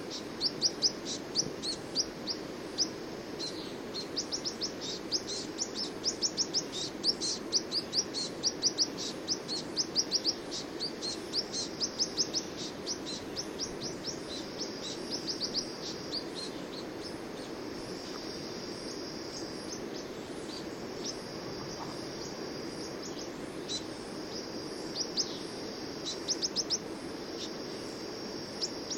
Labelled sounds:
Northern Tufted Flycatcher (Mitrephanes phaeocercus)
- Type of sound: song